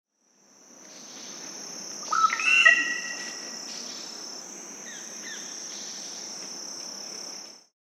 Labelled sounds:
Rufous Treepie (Dendrocitta vagabunda)
- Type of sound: song
- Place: Bardiya National Park, Bardiya, Lumbini Province, Nepal
- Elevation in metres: 170
- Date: 2023-02-26 17:00